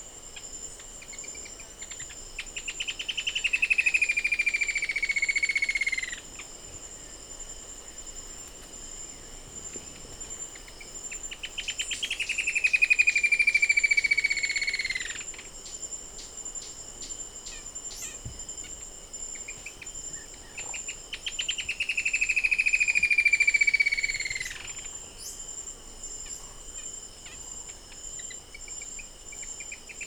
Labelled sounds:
Straight-billed Woodcreeper (Dendroplex picus)
- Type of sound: song